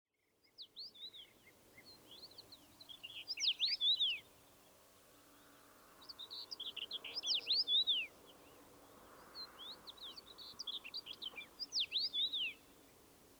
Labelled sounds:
Common Rosefinch (Carpodacus erythrinus)
- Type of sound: song
- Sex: female, male
- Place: Nes, Ringsaker, County of Hedmark, Norway
- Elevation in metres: 260
- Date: 2018-05-24 10:00